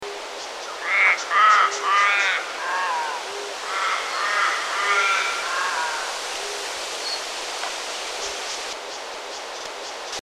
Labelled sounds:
Forest Raven (Corvus tasmanicus)
- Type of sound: call
- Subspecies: tasmanicus
- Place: South Bruny Island, TAS, Australia
- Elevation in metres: 10
- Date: 2015-11-02 15:04